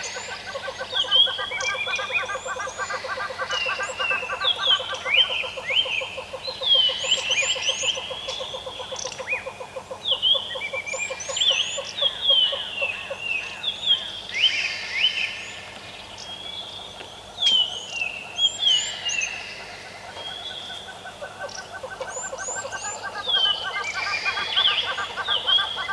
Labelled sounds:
Bearded Scrub Robin (Cercotrichas quadrivirgata)
- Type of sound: song